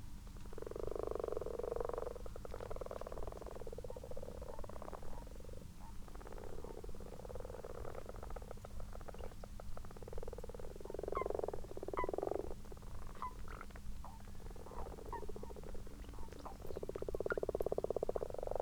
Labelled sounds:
Common Frog (Rana temporaria)
- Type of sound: advertisement call